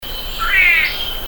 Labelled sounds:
Lance-tailed Manakin (Chiroxiphia lanceolata)
- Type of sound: call, song
- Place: San Lorenzo District, Chiriqui, Panama
- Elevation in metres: 12
- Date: 2013-04-07 07:30
- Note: Alteration to cut: No filtering or other manipulations were applied to this recording; Habitat: Secondary-growth deciduous tropical forest. Pair of individual were nine meters from microphone and 1.8m off ground in understory; Behavior: Example of "wah" described in DuVal (2007, in The Auk). Call is that of a definitive male (4+ year old) interacting with a third-year male